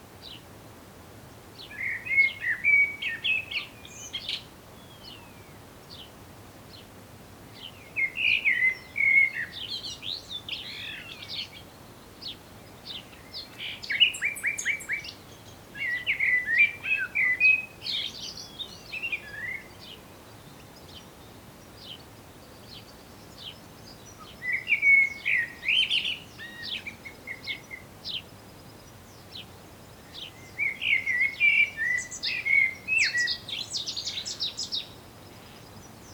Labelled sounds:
Common Blackbird (Turdus merula)
- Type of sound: song